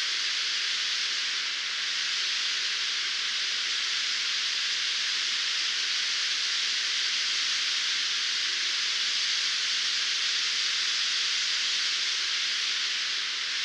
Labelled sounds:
Brambling (Fringilla montifringilla)
- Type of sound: call